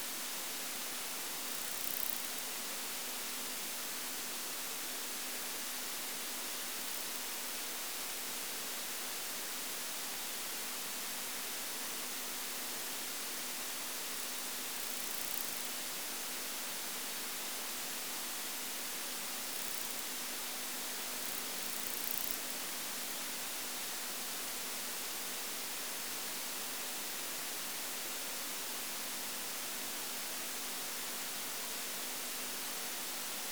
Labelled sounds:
Italian Ornate Bush-cricket (Metaplastes pulchripennis)
- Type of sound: calling song